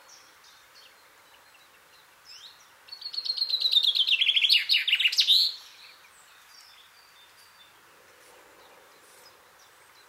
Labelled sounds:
Common Chaffinch (Fringilla coelebs)
- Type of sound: Song